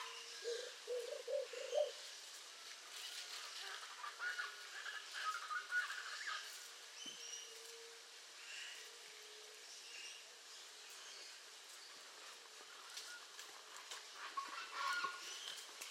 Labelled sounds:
Mexican Cacique (Cassiculus melanicterus)
- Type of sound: call